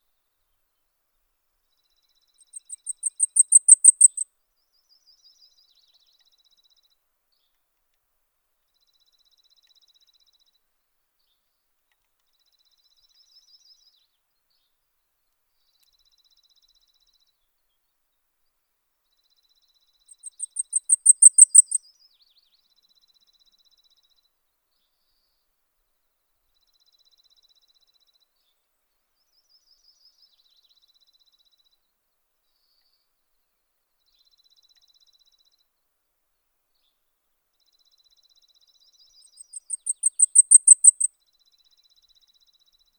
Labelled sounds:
Blackpoll Warbler (Setophaga striata)
- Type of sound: song